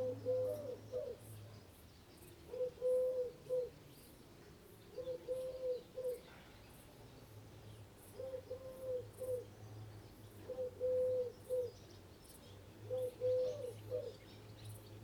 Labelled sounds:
Eurasian Collared Dove (Streptopelia decaocto)
- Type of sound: song